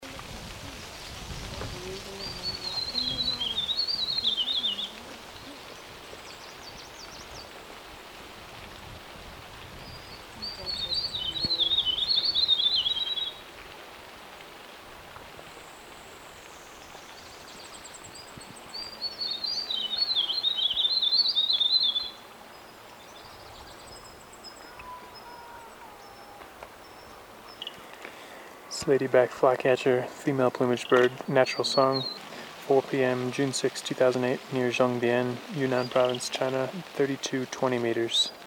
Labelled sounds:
Slaty-backed Flycatcher (Ficedula erithacus)
- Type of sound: song
- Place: South of Zhongdian, China
- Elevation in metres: 3400
- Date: 2008-06-06 16:00
- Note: Song from female-plumaged bird. Location is not precise but I believe it is accurate within about 30km